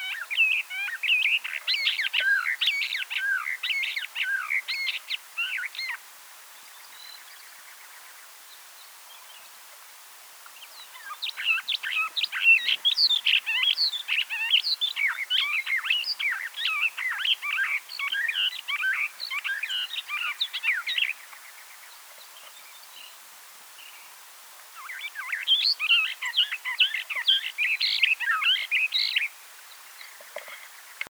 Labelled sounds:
Bendire's Thrasher (Toxostoma bendirei)
- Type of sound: song